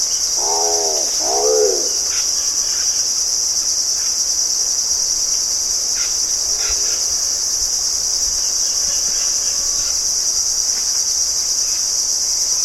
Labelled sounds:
Grey Imperial Pigeon (Ducula pickeringii)
- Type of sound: call
- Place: Mantanani Resort, Pulau Mantanani Besar, Sabah, Borneo, Malaysia
- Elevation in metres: 20
- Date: 2013-08-27 08:30